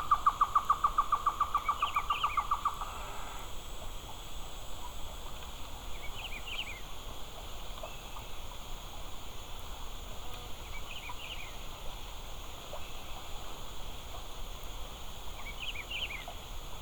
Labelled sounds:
Great Antshrike (Taraba major)
- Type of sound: song